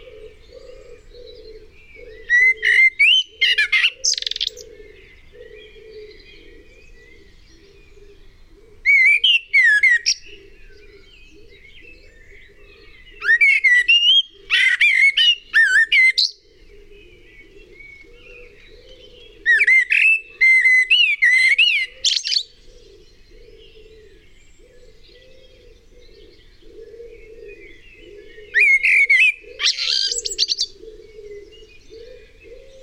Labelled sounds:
Common Blackbird (Turdus merula)
- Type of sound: song